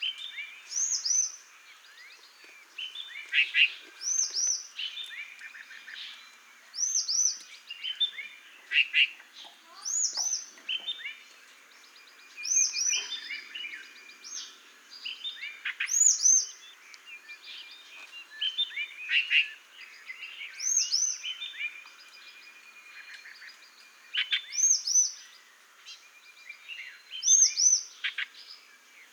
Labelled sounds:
Grey-chinned Minivet (Pericrocotus solaris)
- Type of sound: call
- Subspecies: griseogularis
- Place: Pak Sha O, Sai Kung District, New Territories, Hong Kong, China
- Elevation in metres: 70
- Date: 2014-04-06 07:00
- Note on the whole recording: Evergreen broadleaf secondary forest edge. Normalised, 12dB HP 1kHz